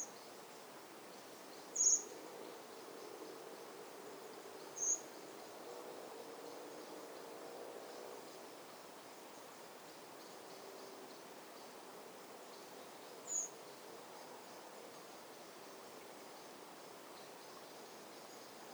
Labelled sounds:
Common Blackbird (Turdus merula)